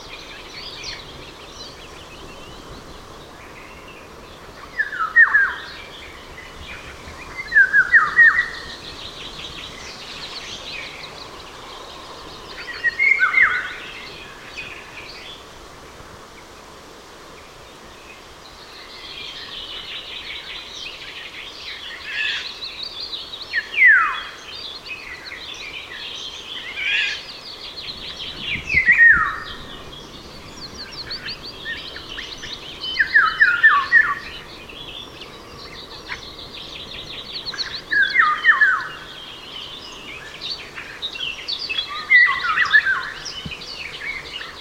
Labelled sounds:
Eurasian Golden Oriole (Oriolus oriolus)